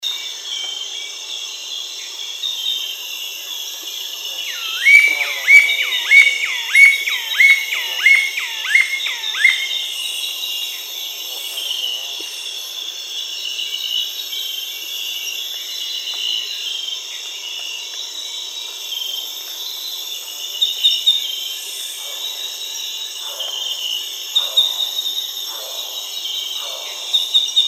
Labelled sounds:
Bar-bellied Woodcreeper (Hylexetastes stresemanni)
- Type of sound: song
- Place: Tapauá, Amazonas, Brazil
- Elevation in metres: 70
- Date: 2012-08-27 07:30